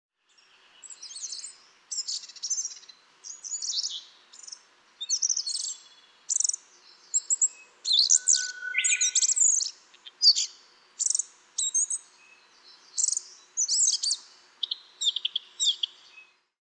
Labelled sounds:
Asian Brown Flycatcher (Muscicapa dauurica)
- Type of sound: song
- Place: Oketo Lake forest, Hokkaido, Japan
- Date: 2015-06-02 7:00